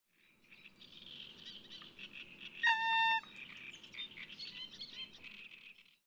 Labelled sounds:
Eurasian Coot (Fulica atra)
- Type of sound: call
- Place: Siemianówka Reservoir, Podlaskie Voivodeship, Poland
- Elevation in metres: 140
- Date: 2017-06-09 20:00
- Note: habitat: reed bed